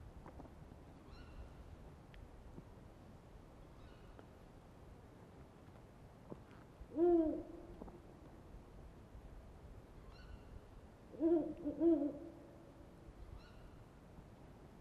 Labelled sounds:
Ural Owl (Strix uralensis)
- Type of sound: call, song
- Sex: female, male
- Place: Veryn, Mykolaivs'kyi district, L'vivs'ka oblast, Ukraine
- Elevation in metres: 360
- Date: 2023-04-21 21:00